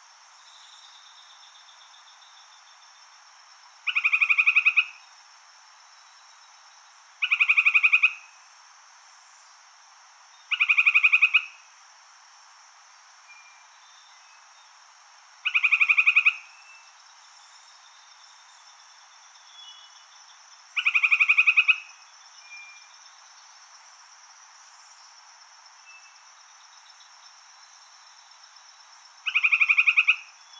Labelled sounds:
White-crowned Tapaculo (Scytalopus atratus)
- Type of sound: song